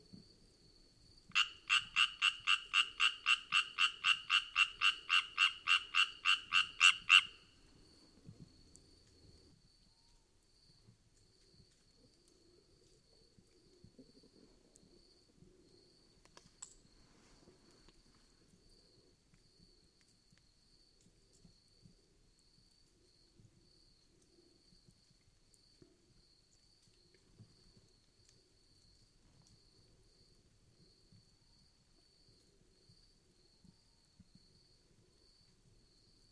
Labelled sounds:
Common Tree Frog (Hyla arborea)
- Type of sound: territorial call
- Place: Saint-Lucien, Yvelines, Île-de-France, France
- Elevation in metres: 150
- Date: 2020-06-10 23:00